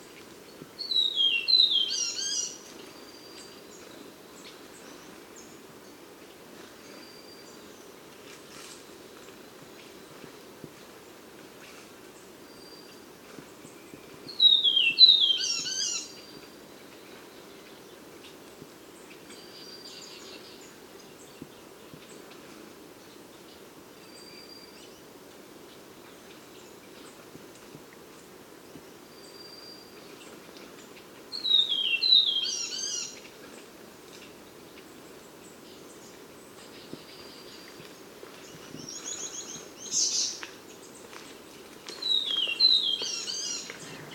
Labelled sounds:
Grey-cheeked Fulvetta (Alcippe morrisonia)
- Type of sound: song
- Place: Zhongzhiguan Trail, Taiwan
- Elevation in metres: 2300
- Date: 2020-04-14 04:30